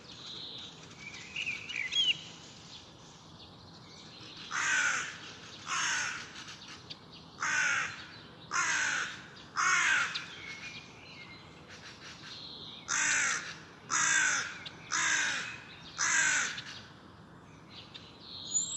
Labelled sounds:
Hooded Crow (Corvus cornix)
- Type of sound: alarm call